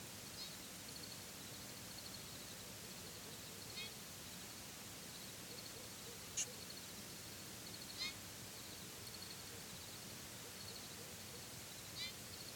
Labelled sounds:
Trumpeter Finch (Bucanetes githagineus)
- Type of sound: flight call, nocturnal flight call
- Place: Province de Boulemane, Fès-Meknès, Morocco
- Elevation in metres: 950
- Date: 2020-05-26 01:20